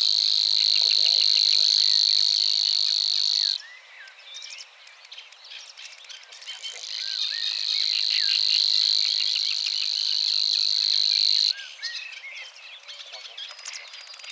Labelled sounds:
Savi's Warbler (Locustella luscinioides)
- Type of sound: song